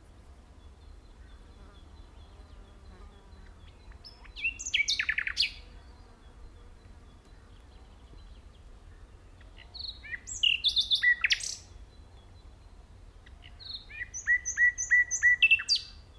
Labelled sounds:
Common Nightingale (Luscinia megarhynchos)
- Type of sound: song